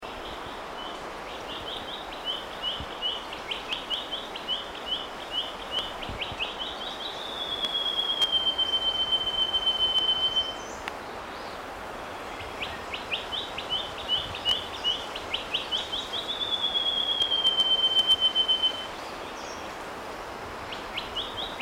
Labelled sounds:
Mountain Mouse-warbler (Origma robusta)
- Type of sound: song
- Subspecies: robusta
- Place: "Ambua Lodge" area, Southern Highlands Province, Papua New Guinea
- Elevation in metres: 2080
- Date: 1996-08-10 15:30